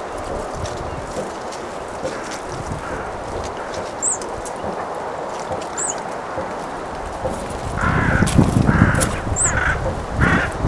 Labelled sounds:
Hawfinch (Coccothraustes coccothraustes)
- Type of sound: call